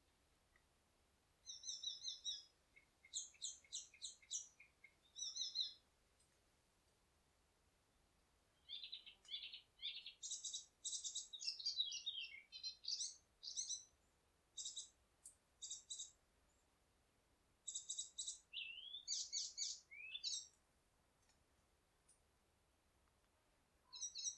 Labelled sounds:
Icterine Warbler (Hippolais icterina)
- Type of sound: song